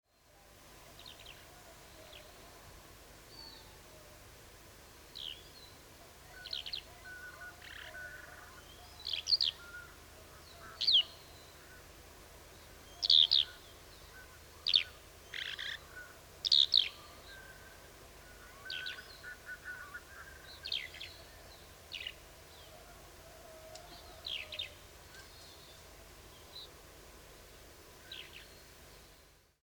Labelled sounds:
Eurasian Skylark (Alauda arvensis)
- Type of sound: flight call
- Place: Kallerö, Östhammar, Uppland, Sweden
- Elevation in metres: 10
- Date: 2015-10-11 07:57
- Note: Migrating